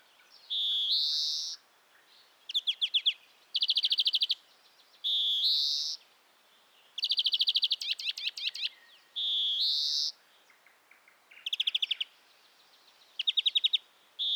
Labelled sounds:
European Greenfinch (Chloris chloris)
- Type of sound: song